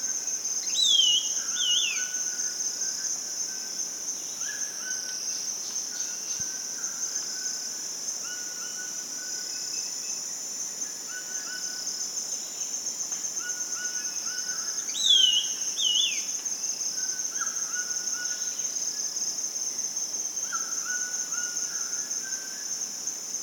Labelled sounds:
Ringed Antpipit (Corythopis torquatus)
- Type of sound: song